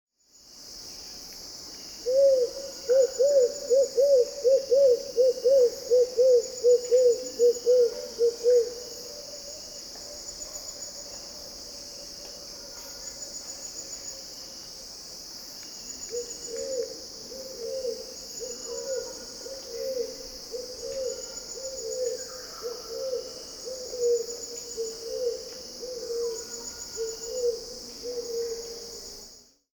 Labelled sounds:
Claret-breasted Fruit Dove (Ptilinopus viridis)
- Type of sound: song
- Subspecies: pectoralis
- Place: near Marandan Weser, Batanta, Indonesia
- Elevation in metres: 30
- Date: 2019-08-26 15:30